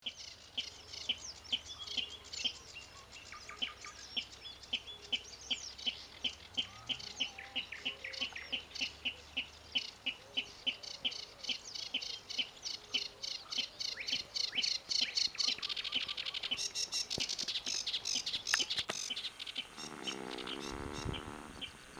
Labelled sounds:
Water Rail (Rallus aquaticus)
- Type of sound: song
- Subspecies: aquaticus
- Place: Toky, Pidvolochys'kyi district, Ternopil's'ka oblast, Ukraine
- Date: 2019-05-12 19:55